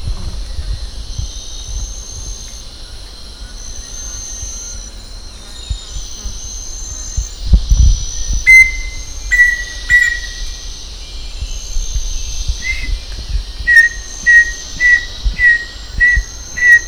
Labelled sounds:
Black-faced Antthrush (Formicarius analis)
- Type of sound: song